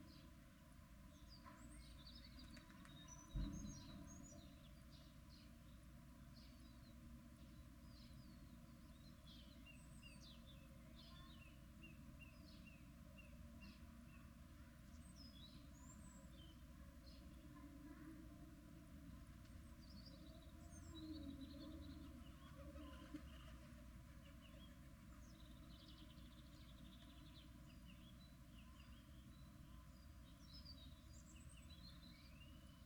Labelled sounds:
Song Thrush (Turdus philomelos)